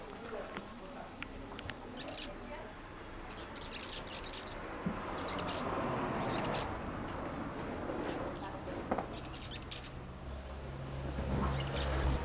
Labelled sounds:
Bornean Swiftlet (Collocalia dodgei)
- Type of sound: call
- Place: Gunung Alab Sabah, Malaysia
- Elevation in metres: 2000
- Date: 2018-05-08 09:30